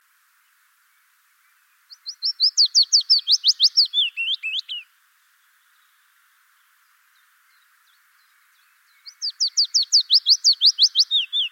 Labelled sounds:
Willow Warbler (Phylloscopus trochilus)
- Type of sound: song
- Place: Thun, Thun, Bern, Switzerland
- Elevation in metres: 550
- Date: 2017-04-17 13:30